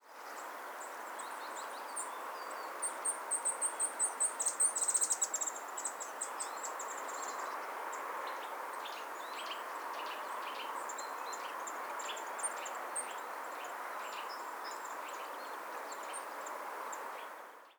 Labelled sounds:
Eurasian Nuthatch (Sitta europaea)
- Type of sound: call
- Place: Ardetzenberg, Feldkirch, Vorarlberg, Austria
- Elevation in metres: 550
- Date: 2022-01-22 14:30
- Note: interaction of at least 3 birds